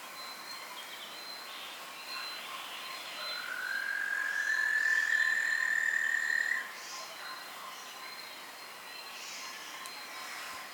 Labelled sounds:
Scaly-throated Honeyguide (Indicator variegatus)
- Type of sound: song